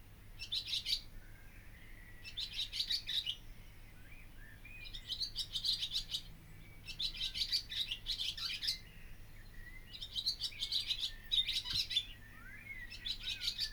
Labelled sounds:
Barn Swallow (Hirundo rustica)
- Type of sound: song